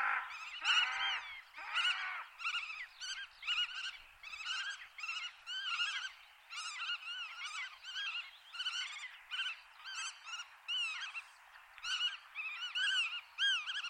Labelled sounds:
Black-tailed Godwit (Limosa limosa)